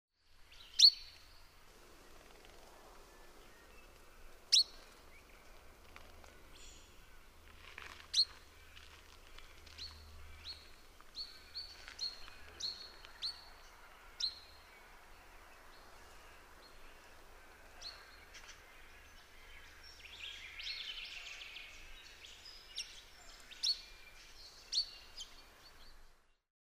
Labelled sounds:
Brown Treecreeper (Climacteris picumnus)
- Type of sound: call
- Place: One Eye State Forest, Heathcote, Victoria, Australia
- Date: 2023-10-15 12:00